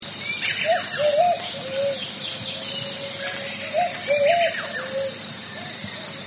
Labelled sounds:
Plumbeous Pigeon (Patagioenas plumbea)
- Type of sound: song
- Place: Laguna Carachupa, Cordillera Mosetenes, Cochabamba, Bolivia
- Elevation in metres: 1200
- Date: 2003-09-17 6:19
- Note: At 1340 m